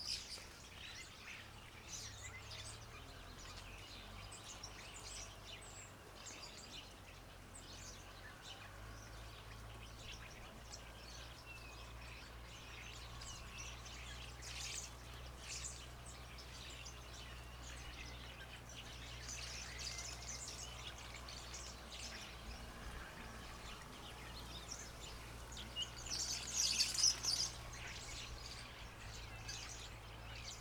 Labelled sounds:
Common Starling (Sturnus vulgaris)
- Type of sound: call